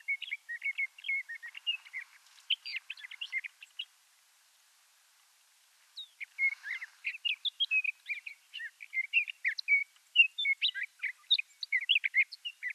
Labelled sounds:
Sage Thrasher (Oreoscoptes montanus)
- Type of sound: song